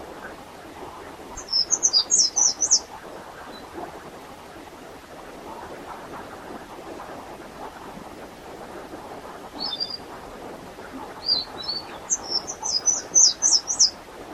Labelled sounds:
Semicollared Flycatcher (Ficedula semitorquata)